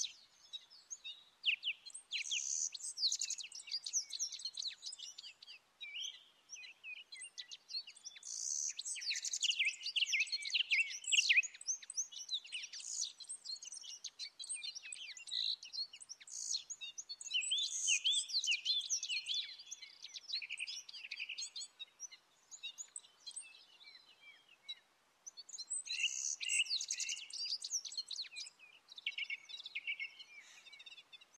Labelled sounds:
Citril Finch (Carduelis citrinella)
- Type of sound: song